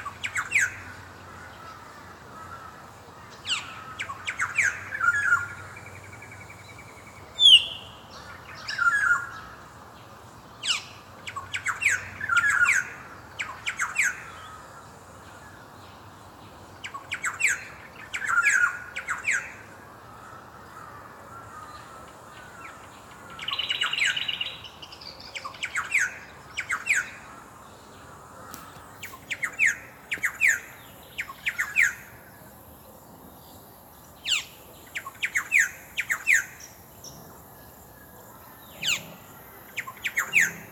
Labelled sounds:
Australasian Figbird (Sphecotheres vieilloti)
- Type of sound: song